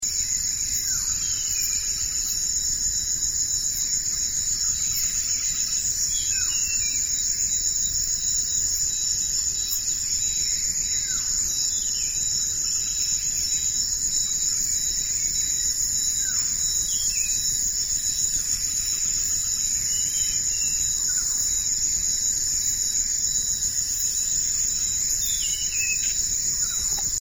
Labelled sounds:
Banggai Jungle Flycatcher (Cyornis pelingensis)
- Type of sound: song
- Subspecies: pelingensis
- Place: north of Kawalu, Peleng (site 1), Indonesia
- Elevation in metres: 80
- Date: 2011-06-27 08:15
- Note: Despite the horrendous insect noise, you can hear two different song phrases on this cut. Same bird as XC95365